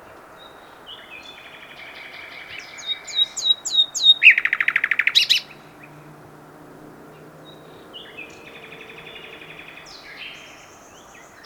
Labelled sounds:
Common Nightingale (Luscinia megarhynchos)
- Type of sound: song